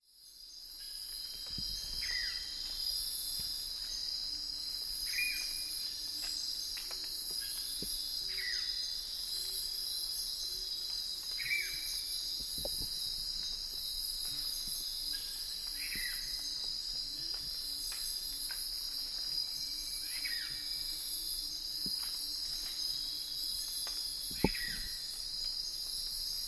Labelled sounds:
Wallace's Owlet-nightjar (Aegotheles wallacii)
- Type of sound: call
- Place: Kwatu Lodge, Ketu River (Elevala River tributary), Western Province, Papua New Guinea
- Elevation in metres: 40
- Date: 2017-07-30 05:00
- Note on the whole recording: Calling strongly in forest near camp well before dawn. Not seen